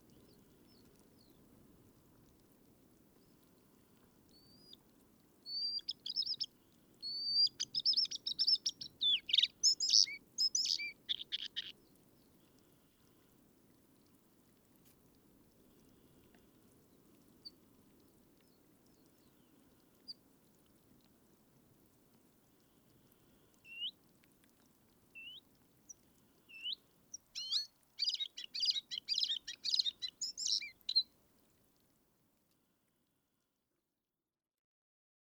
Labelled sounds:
Bluethroat (Luscinia svecica)